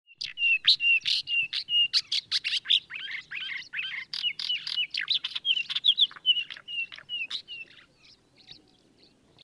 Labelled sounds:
Capped Wheatear (Oenanthe pileata)